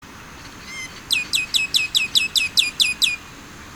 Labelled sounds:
Common Myna (Acridotheres tristis)
- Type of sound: song
- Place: Hua-Chung Bridge Riverside Park, Taiwan
- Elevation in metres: 5
- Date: 2012-01-08 11:48